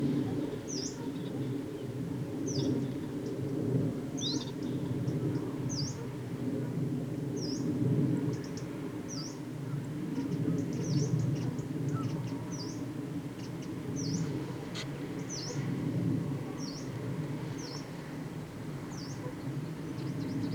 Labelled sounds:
Yellow-browed Warbler (Phylloscopus inornatus)
- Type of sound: call
- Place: Armorique Natural Regional Park (near Ouessant), Finistère, Bretagne, France
- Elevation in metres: 30
- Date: 2018-11-01 09:00